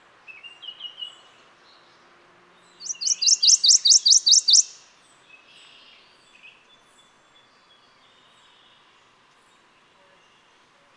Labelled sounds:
Prothonotary Warbler (Protonotaria citrea)